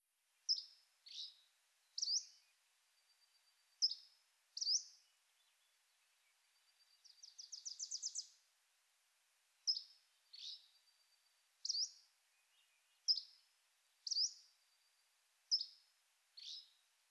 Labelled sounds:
American Dusky Flycatcher (Empidonax oberholseri)
- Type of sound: song
- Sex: male
- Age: adult
- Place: Whitehorse, Yukon, Canada
- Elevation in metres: 1100
- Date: 2022-05-27 04:15